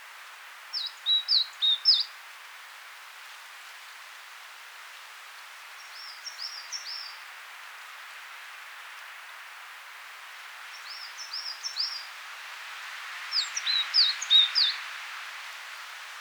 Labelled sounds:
Coal Tit (Periparus ater)
- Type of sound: song
- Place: Valleraugue, Gard, Occitanie, France
- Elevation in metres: 1100
- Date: 2017-07-15 17:00